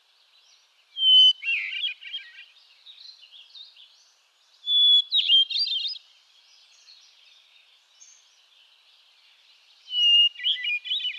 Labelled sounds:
Hermit Thrush (Catharus guttatus)
- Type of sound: song